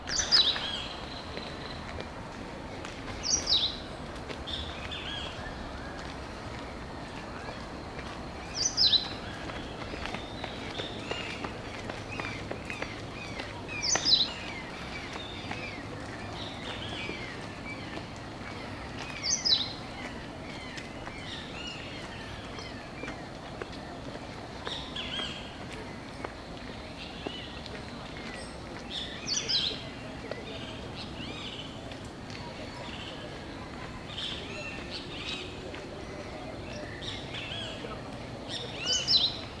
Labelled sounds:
Lesser Greenlet (Pachysylvia decurtata)
- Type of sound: song
- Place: Reserva del Merendón, Sendero de la Coca Cola. San Pedro Sula, Cortés, Honduras
- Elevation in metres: 360
- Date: 2014-06-01 07:30